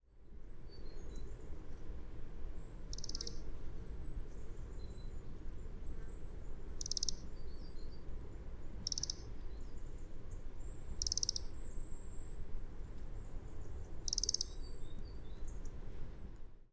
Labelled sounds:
Red-breasted Flycatcher (Ficedula parva)
- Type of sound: call
- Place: Horssten, Uppland, Sweden
- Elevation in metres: 0
- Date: 2022-09-22 09:00